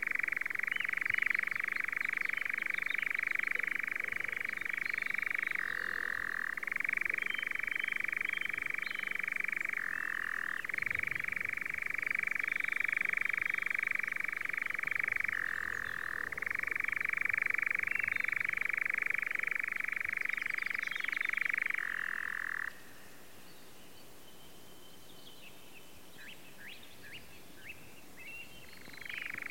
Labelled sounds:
European Nightjar (Caprimulgus europaeus)